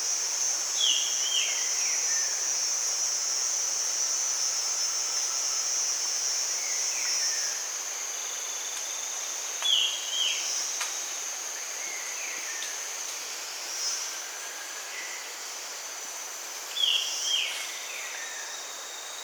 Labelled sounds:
Semicollared Puffbird (Malacoptila semicincta)
- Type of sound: song